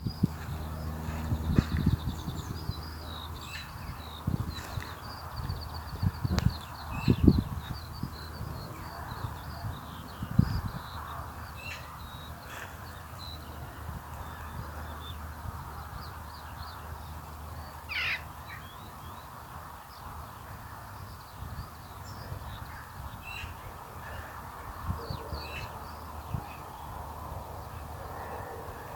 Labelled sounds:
Eurasian Skylark (Alauda arvensis)
- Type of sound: song
- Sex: male
- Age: adult
- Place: Antwerp International Airport (near Antwerp), Antwerp, Flanders, Belgium
- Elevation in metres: 10
- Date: 2019-04-06
- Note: Normalised at -3dB, High pass filter (250Hz) applied Last recorded singing male at this location since 2023